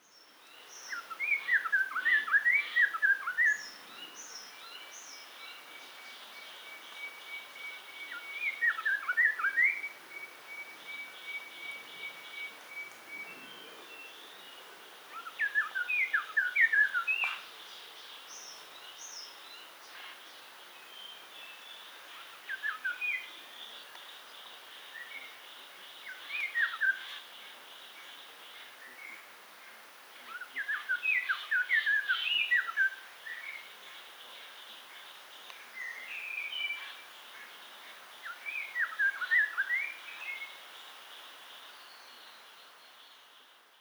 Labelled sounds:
African Hill Babbler (Sylvia abyssinica)
- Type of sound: song
- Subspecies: abyssinica
- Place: Gatamaiyu Forest Reserve, Kiambu County, Kenya
- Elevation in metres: 2300
- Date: 2018-09-09 10:00